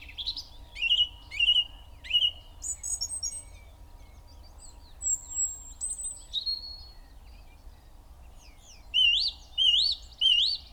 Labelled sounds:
Song Thrush (Turdus philomelos)
- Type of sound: song